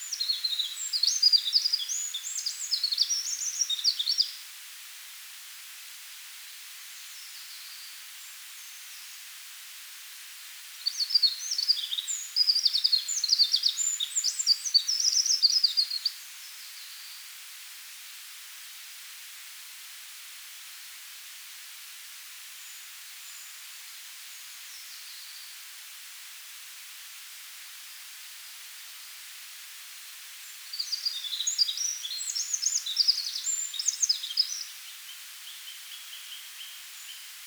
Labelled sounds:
Eurasian Wren (Troglodytes troglodytes)